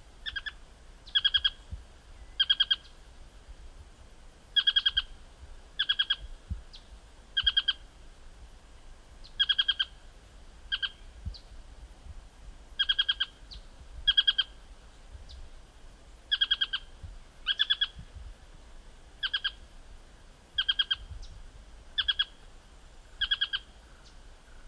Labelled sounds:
Planalto Tapaculo (Scytalopus pachecoi)